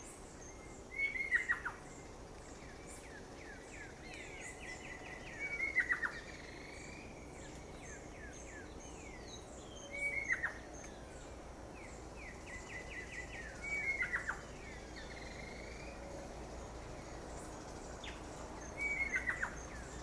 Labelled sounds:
Masked Antpitta (Hylopezus auricularis)
- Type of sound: call
- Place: Puerto Hamburgo, Riberalta, Beni, Bolivia
- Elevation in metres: 155
- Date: 2011-09-17 06:21
- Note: Natural vocalisation. Distance to mic. 8m, not seen